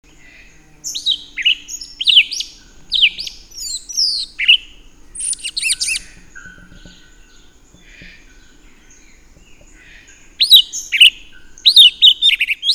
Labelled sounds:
Yellow-legged Thrush (Turdus flavipes)
- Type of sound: song
- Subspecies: flavipes
- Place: Serra do Mar National Park - Santa Virginia - Sao Paulo State, Brazil
- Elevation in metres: 600
- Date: 2001-10-26 09:16
- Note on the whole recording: upland forest - male